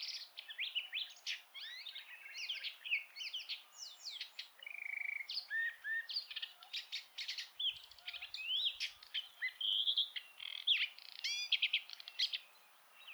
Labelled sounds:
Black Scrub Robin (Cercotrichas podobe)
- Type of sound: song